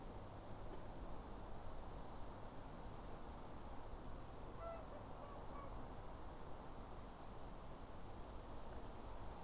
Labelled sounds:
Whooper Swan (Cygnus cygnus)
- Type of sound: nocturnal flight call
- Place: Great Britain (near Huddersfield), West Yorkshire, England, United Kingdom
- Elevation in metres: 150
- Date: 2022-10-08 04:02